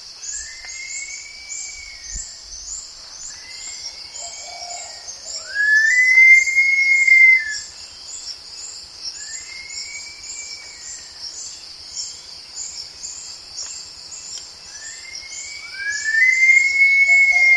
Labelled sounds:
Green-backed Kingfisher (Actenoides monachus)
- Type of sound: song